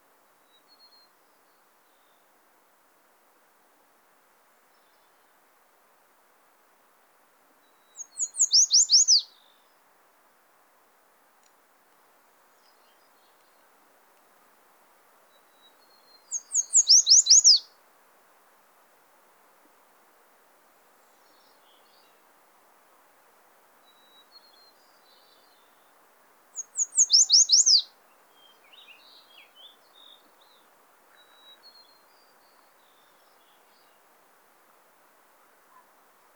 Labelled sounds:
American Yellow Warbler (Setophaga aestiva)
- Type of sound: song